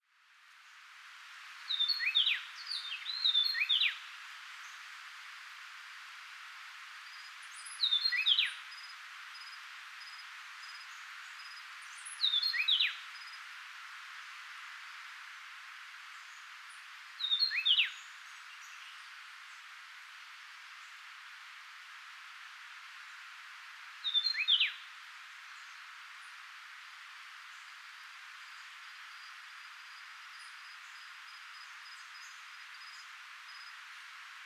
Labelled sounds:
Rufous-breasted Wren (Pheugopedius rutilus)
- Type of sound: song
- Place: Provincia de Puntarenas; Coto Brus, Finca Rio Negro, Costa Rica
- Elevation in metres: 1100
- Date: 2016-11-22 08:18